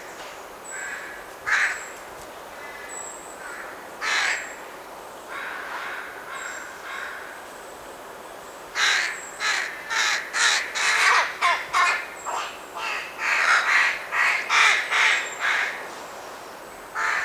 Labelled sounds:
American Crow (Corvus brachyrhynchos)
- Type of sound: begging call